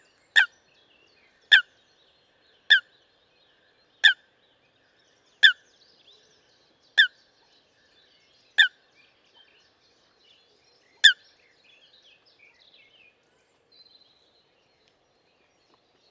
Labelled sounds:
Eurasian Coot (Fulica atra)
- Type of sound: alarm call, call
- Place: Versailles, Yvelines, Île-de-France, France
- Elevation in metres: 130
- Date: 2020-04-04 07:00